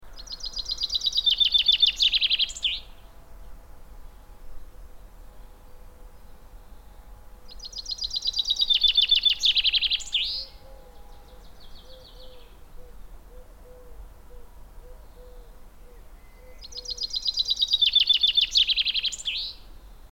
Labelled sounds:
Common Chaffinch (Fringilla coelebs)
- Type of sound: song
- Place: F44 - LA-CHAPELLE-SUR-ERDRE, center, France
- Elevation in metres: 30
- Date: 2013-05-22 07:30
- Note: bird singing at 3 meters above me